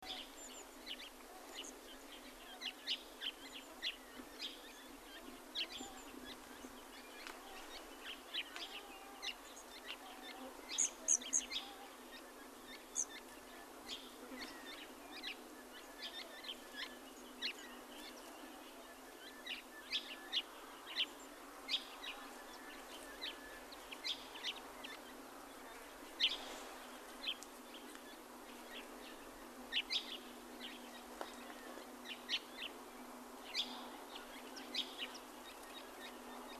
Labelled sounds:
White-browed Woodswallow (Artamus superciliosus)
- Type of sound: call
- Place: Australia Hattah-Kulkyne NP, Australia
- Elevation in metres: 50
- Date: 2009-11-01